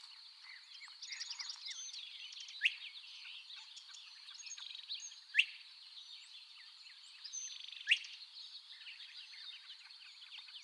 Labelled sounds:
Brown-crested Flycatcher (Myiarchus tyrannulus)
- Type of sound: call